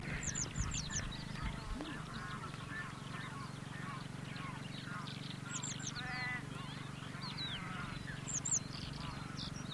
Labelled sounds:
Eastern Yellow Wagtail (Motacilla tschutschensis)
- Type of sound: nocturnal flight call, song
- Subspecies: macronyx
- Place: Bayankhongor, Mongolia
- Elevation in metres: 1200
- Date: 2017-05-25 09:00